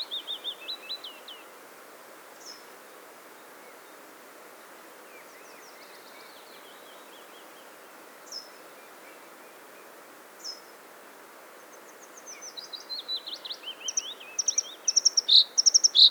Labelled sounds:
Bluethroat (Luscinia svecica)
- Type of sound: song